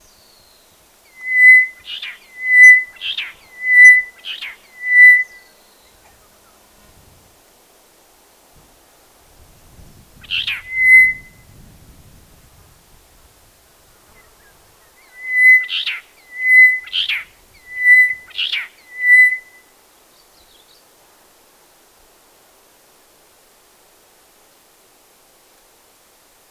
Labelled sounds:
White-tailed Shrike (Lanioturdus torquatus)
- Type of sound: song
- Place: Spitzkoppe, Namibia
- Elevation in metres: 1100
- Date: 2018-11-01 10:00